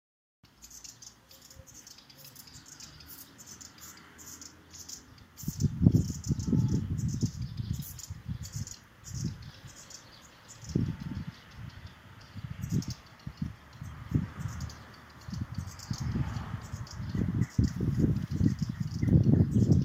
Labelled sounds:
Black Redstart (Phoenicurus ochruros)
- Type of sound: begging call
- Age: juvenile
- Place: Castel Focognano (Rassina), Provincia di Arezzo, Toscana, Italy
- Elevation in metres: 300
- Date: 2020-05-17 19:00